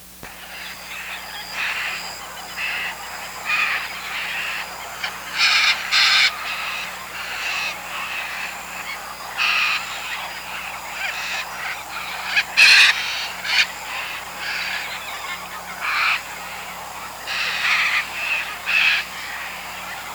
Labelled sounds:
Chestnut-fronted Macaw (Ara severus)
- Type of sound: flight call
- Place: Finca La Bretaña, Vereda Guaracuara, San Luis de Palenque, Casanare, Colombia
- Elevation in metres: 190
- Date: 2012-07-06 07:30
- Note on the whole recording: sabana, 5 individuos en vuelo.Reference:OHMJPLBA620